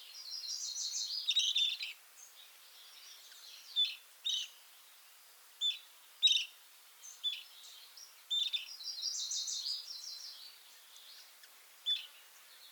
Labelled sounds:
Northern Beardless Tyrannulet (Camptostoma imberbe)
- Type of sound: call